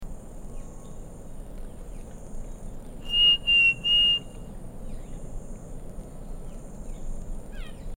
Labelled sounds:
Palau Flycatcher (Myiagra erythrops)
- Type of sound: song
- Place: Ngarmeduu Bay Conservation Area, Koror, Palau
- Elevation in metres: 10